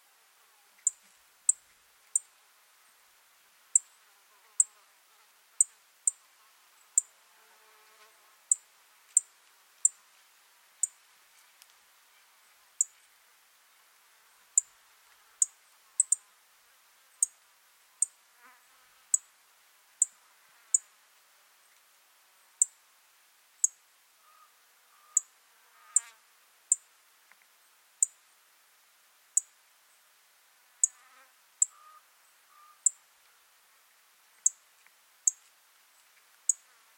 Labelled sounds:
LeConte's Sparrow (Ammospiza leconteii)
- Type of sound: call
- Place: Invermay No. 305 (near Invermay), Division No. 9, Saskatchewan, Canada
- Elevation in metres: 550
- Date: 2015-08-12 12:58
- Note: Recorded with Sennheiser ME66 /K6 and Olympus LS-14. Same individual as XC296017, XC296019, and XC296020. Modifications: HPF with 12dB roll-off. Current location not exact. Will update with exact GPS coordinate later